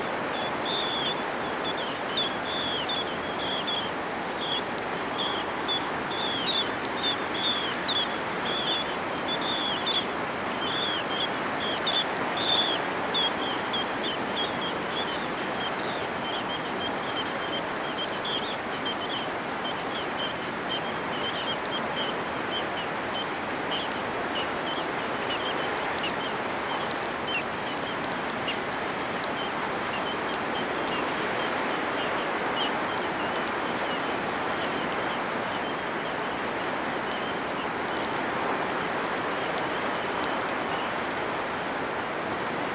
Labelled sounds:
Dunlin (Calidris alpina)